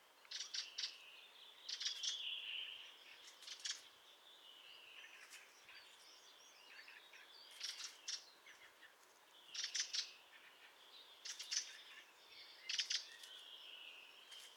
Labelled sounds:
Redwing (Turdus iliacus)